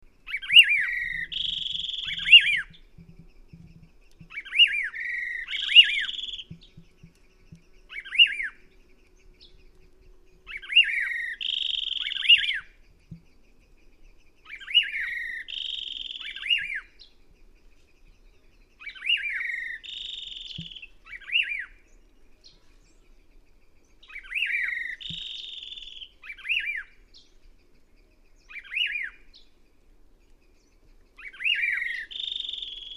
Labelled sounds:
Striped Laughingthrush (Trochalopteron virgatum)
- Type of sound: song
- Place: Khonoma Village, Nagaland, India
- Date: 2005-12-25